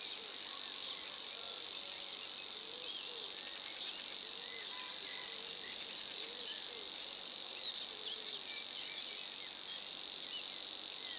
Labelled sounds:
Savi's Warbler (Locustella luscinioides)